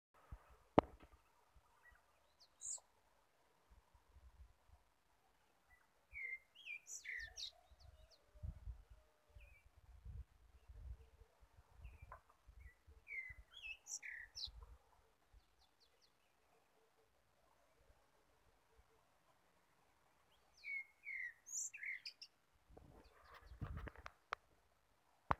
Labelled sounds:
Bare-eyed Thrush (Turdus tephronotus)
- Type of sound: call, song
- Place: kwakilusu, oloitoktok, Kenya
- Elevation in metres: 1400
- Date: 2018-07-23 08:11